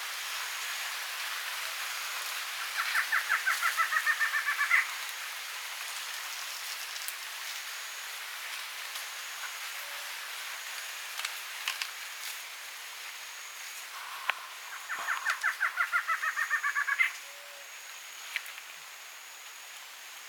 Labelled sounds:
Barred Antshrike (Thamnophilus doliatus)
- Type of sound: call